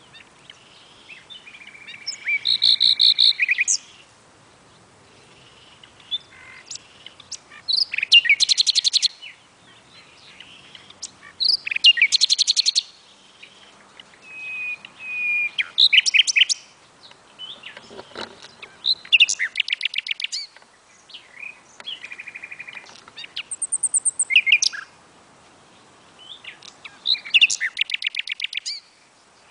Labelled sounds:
Common Nightingale (Luscinia megarhynchos)
- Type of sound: song